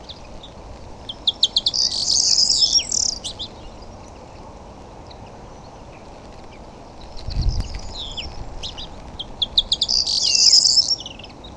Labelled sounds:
Corn Bunting (Emberiza calandra)
- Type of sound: song